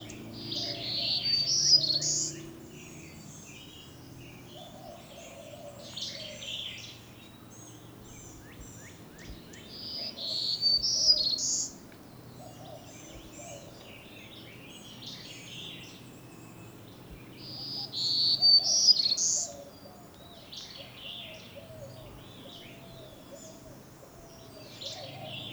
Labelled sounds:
Golden-cheeked Warbler (Setophaga chrysoparia)
- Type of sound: song
- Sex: male
- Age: adult
- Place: Lost Maples SNA, Bandera County, Texas, United States
- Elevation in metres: 550
- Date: 2023-04-03 08:30
- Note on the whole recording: Singing male in typical Ashe Juniper / Oak woodlands